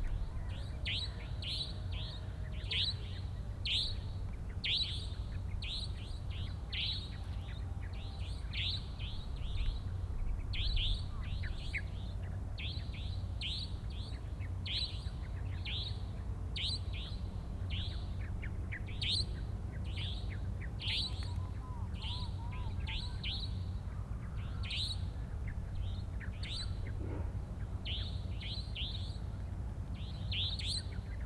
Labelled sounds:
Savanna Nightjar (Caprimulgus affinis)
- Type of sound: flight call